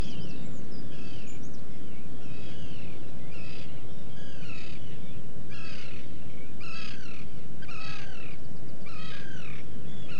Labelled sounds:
Common Tern (Sterna hirundo)
- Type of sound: flight call
- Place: Carne, Wexford, County Wexford, Ireland
- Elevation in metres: 0
- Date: 2022-07-18 07:30